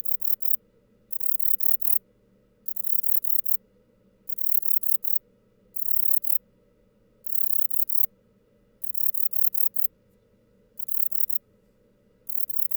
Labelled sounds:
Bicolorana bicolor
- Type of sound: calling song